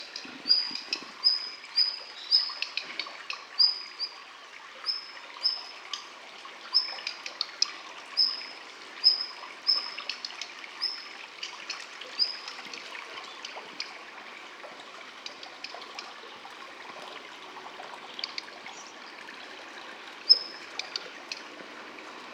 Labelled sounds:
Black Redstart (Phoenicurus ochruros)
- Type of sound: alarm call, flight call
- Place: Somontano de Barbastro (near Radiquero), Huesca, Aragon, Spain
- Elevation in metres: 750
- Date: 2022-05-20 07:00